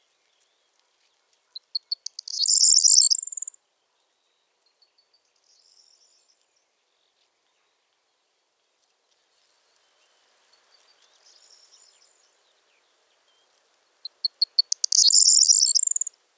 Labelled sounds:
Corn Bunting (Emberiza calandra)
- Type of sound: song